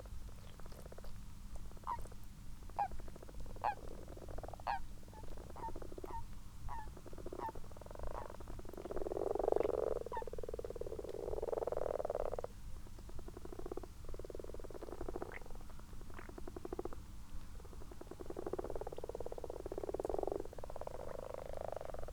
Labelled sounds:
Common Frog (Rana temporaria)
- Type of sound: advertisement call